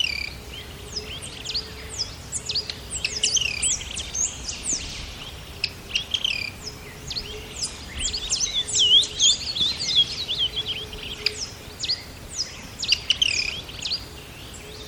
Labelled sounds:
Pearly-vented Tody-Tyrant (Hemitriccus margaritaceiventer)
- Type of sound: song